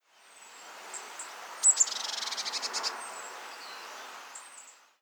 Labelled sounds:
Eurasian Blue Tit (Cyanistes caeruleus)
- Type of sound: alarm call
- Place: Iles du Frioul, Marseille, Bouches-du-Rhône, Provence-Alpes-Côte d'Azur, France
- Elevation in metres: 10
- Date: 2015-10-31 10:00
- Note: High-pass filter (1500Hz, 12dB)